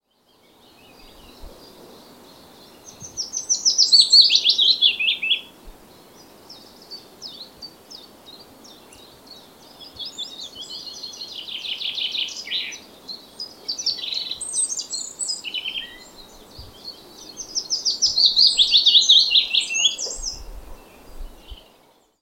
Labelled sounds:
Willow Warbler (Phylloscopus trochilus)
- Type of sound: song
- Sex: male
- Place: Réserve naturelle régionale de Lan Bern (near Glomel), Côtes-d'Armor, Bretagne, France
- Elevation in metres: 200
- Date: 2021-04-01 14:30